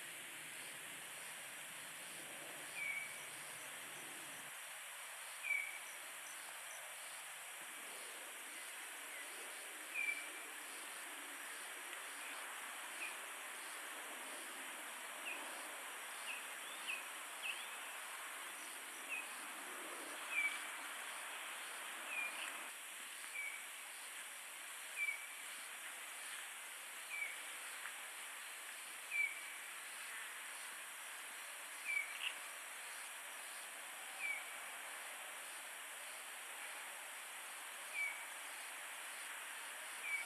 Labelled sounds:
White-tailed Kite (Elanus leucurus)